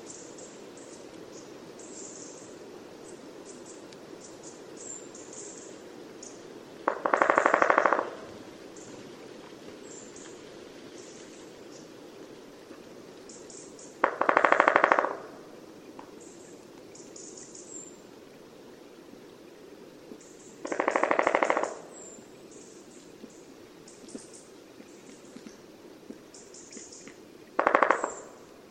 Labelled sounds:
Eurasian Three-toed Woodpecker (Picoides tridactylus)
- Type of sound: drumming